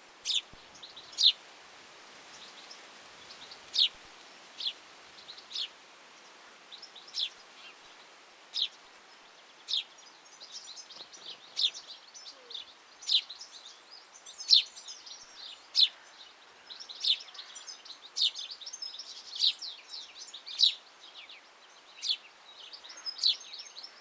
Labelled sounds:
Eurasian Tree Sparrow (Passer montanus)
- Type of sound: call